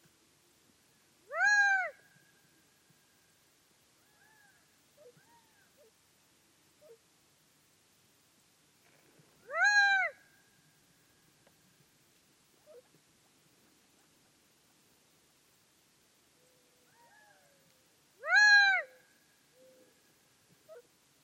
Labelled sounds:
Gambel's Quail (Callipepla gambelii)
- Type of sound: call